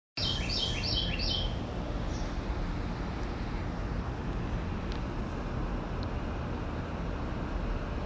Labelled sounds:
Carolina Wren (Thryothorus ludovicianus)
- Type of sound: song
- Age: adult
- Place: Austin St, Houston, Harris County, Texas, United States
- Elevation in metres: 10
- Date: 2020-09-08 17:05